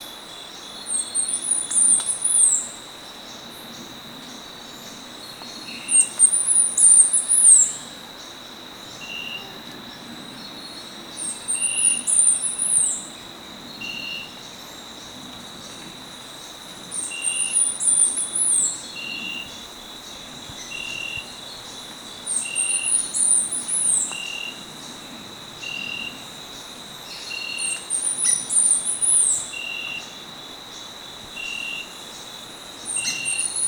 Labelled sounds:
Chestnut-capped Brushfinch (Arremon brunneinucha)
- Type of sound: song
- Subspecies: frontalis
- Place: Bosque La Meseta, Vereda San José de Suaita, Suaita, Santander, Colombia
- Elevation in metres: 1800
- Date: 2014-07-03 06:43
- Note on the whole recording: Reference: 1829